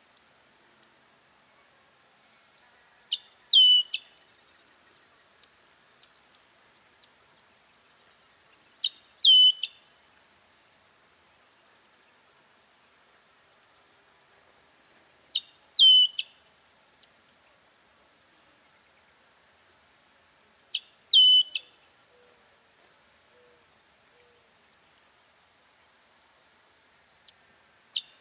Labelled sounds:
Rufous-winged Sparrow (Peucaea carpalis)
- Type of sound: song